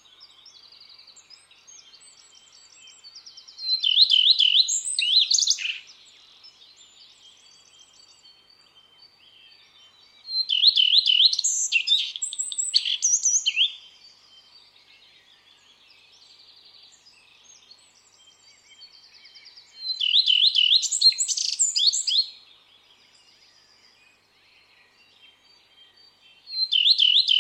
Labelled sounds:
Common Redstart (Phoenicurus phoenicurus)